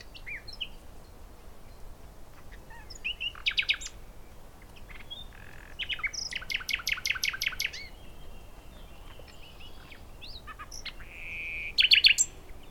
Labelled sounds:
Common Nightingale (Luscinia megarhynchos)
- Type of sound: song
- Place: Arrondissement de Poitiers (near Quinçay), Vienne, Nouvelle-Aquitaine, France
- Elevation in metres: 130
- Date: 2021-04-18 16:30